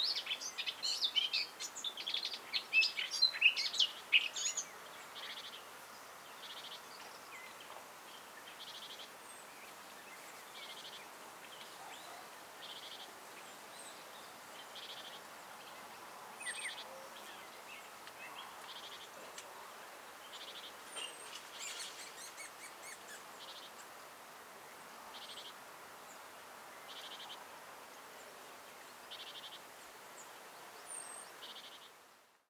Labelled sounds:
Eurasian Blackcap (Sylvia atricapilla)
- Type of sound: song